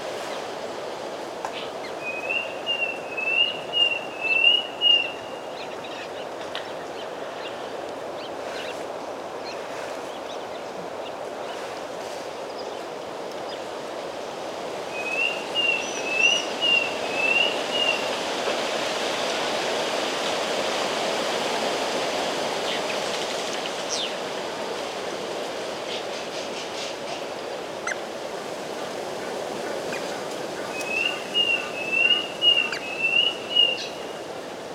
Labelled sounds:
Klaas's Cuckoo (Chrysococcyx klaas)
- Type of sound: song